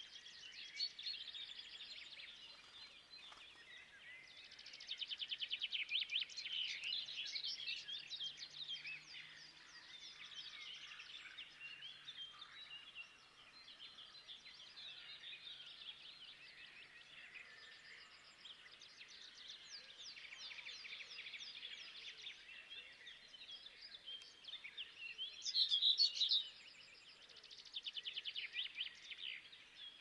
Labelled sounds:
Common Whitethroat (Curruca communis)